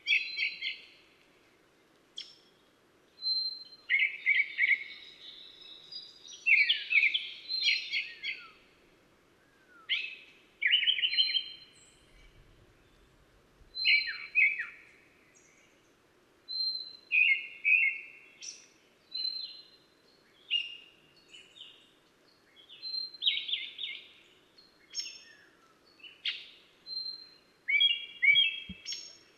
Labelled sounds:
Black Thrush (Turdus infuscatus)
- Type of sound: song